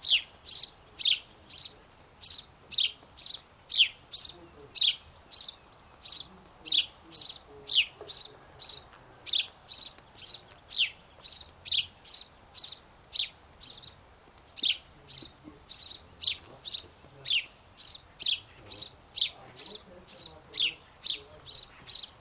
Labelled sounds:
House Sparrow (Passer domesticus)